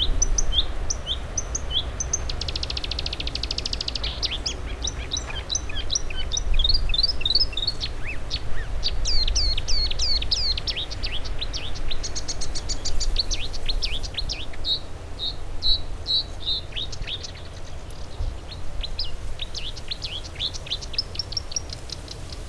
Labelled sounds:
Marsh Warbler (Acrocephalus palustris)
- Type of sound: song